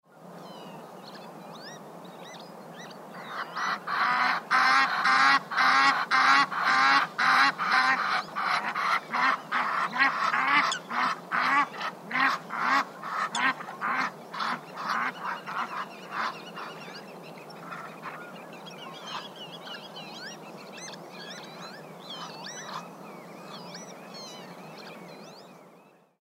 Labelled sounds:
Egyptian Goose (Alopochen aegyptiaca)
- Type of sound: call
- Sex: female, male
- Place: Bieslandse Benedenpolder, Pijnacker, ZH, Netherlands
- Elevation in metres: -5
- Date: 2012-03-12 09:45
- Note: Copulation in shallow water. Her voice becomes bubbly because her biil is (half) under water. After the copulation only the male can be heard, while both birds perform head-dipping. [52.026, 4.403]